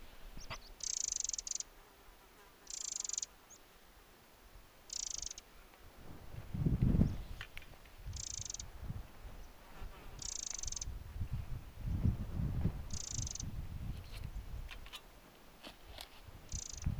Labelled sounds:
Eurasian Wren (Troglodytes troglodytes)
- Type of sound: call
- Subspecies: hebridensis
- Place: Middlequarter, Na h-Eileanan an Iar, Scotland, United Kingdom
- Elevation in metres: 0
- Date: 2020-08-19 13:48
- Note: Comments: None. Recording modifications: No edits. Recorded using Olympus LS-P1. Habitat (inc. vegetation and level): Machair meadow, bird in a bush next to an old croft wall. Behaviour: Bird calling while perched in a bush. Sex (with ID cues): None. Weather and other conditions: Sunny afternoon. Comments on other birds: None